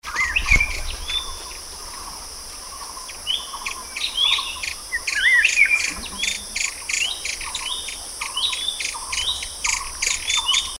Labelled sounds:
White-browed Piculet (Sasia ochracea)
- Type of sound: call
- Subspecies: reichenowi
- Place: Kaeng Krachan National Park, Panoenthung Campsite, Km 30-32, Phetchaburi, Thailand
- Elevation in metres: 970
- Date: 2012-01-25
- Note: two birds seen here moving through a vine tangle, no other birds seen here apart from Bay Woodpecker and this doesn't sound like any call I can find on XC of either species but I could see the two birds moving through the undergrowth and the sound was coming from them it just sounds odd for a Piculet